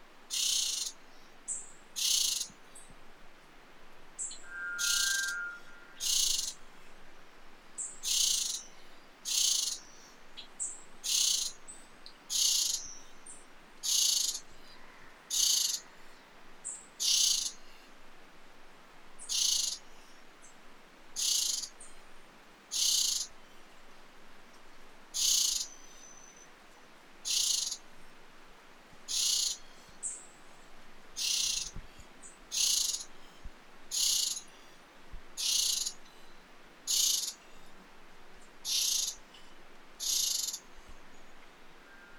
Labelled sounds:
Orange-billed Nightingale-Thrush (Catharus aurantiirostris)
- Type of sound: alarm call